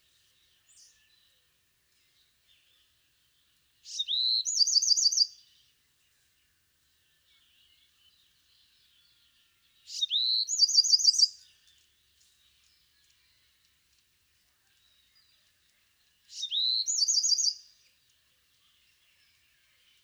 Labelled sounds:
Bewick's Wren (Thryomanes bewickii)
- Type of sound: song